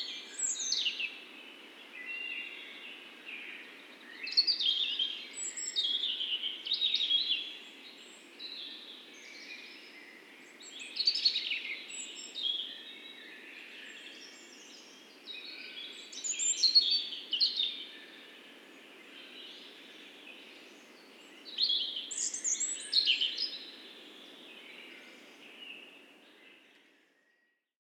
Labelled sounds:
European Robin (Erithacus rubecula)
- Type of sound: song